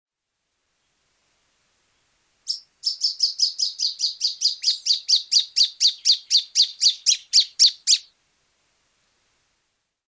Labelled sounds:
Little Thornbird (Phacellodomus sibilatrix)
- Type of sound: song
- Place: San Javier, Santa Fe, Argentina